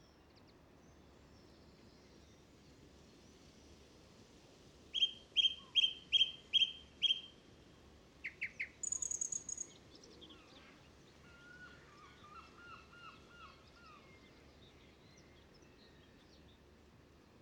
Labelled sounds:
Song Thrush (Turdus philomelos)
- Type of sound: song